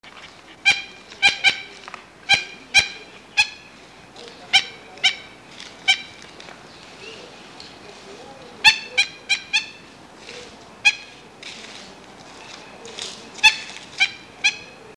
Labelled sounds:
Grey-breasted Mountain Toucan (Andigena hypoglauca)
- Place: Huiquilla (ACP) - Amazonas, Peru
- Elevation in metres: 2500